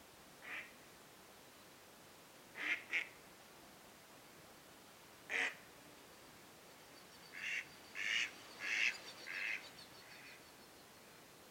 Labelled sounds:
Mallard (Anas platyrhynchos)
- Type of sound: call, nocturnal flight call
- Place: Tombeek Kerkstraat (near Overijse), Vlaams-Brabant, Vlaanderen, Belgium
- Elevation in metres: 50
- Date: 2020-04-13 23:30